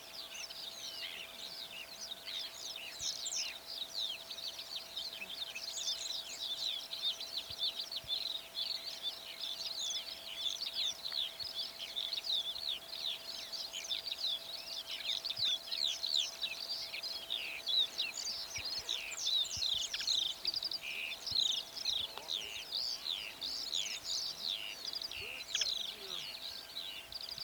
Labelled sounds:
Black Lark (Melanocorypha yeltoniensis)
- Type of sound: song
- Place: Korgalzhyn nature reserve, Aqmola province, Kazakhstan
- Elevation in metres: 300
- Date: 2012-06-04 08:00